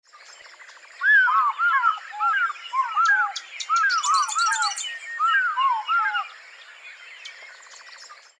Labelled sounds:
African Fish Eagle (Haliaeetus vocifer)
- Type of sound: song
- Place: Queen Elizabeth National Park, Bushenyi, Western Region, Uganda
- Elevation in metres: 950
- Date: 2015-03-04 05:42
- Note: Habitat: lake, garden, shrubland